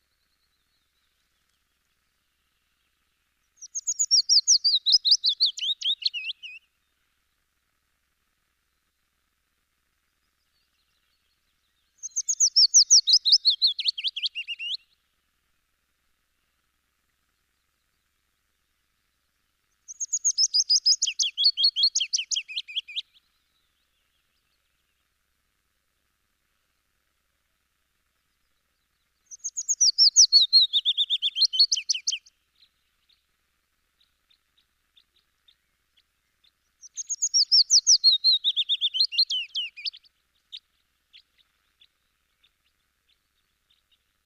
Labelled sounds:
Willow Warbler (Phylloscopus trochilus)
- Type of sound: song